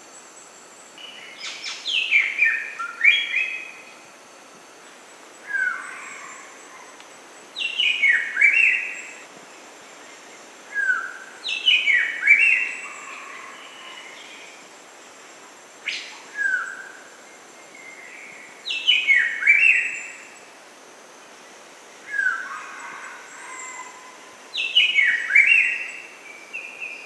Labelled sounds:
Balicassiao (Dicrurus balicassius)
- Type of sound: song